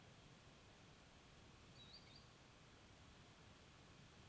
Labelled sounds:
Green Sandpiper (Tringa ochropus)
- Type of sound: nocturnal flight call
- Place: Ulrum, Het Hogeland, Groningen, Netherlands
- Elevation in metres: 0
- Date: 2022-08-14 02:40
- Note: Recorder: Zoom H6 Editing: Audacity (High-pass filter 250Hz/6dB)